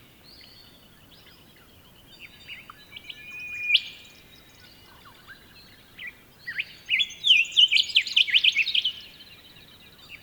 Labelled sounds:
Rufous Whistler (Pachycephala rufiventris)
- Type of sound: dawn song